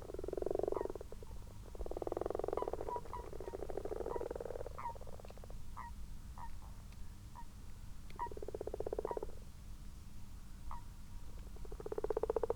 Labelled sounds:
Common Frog (Rana temporaria)
- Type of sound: advertisement call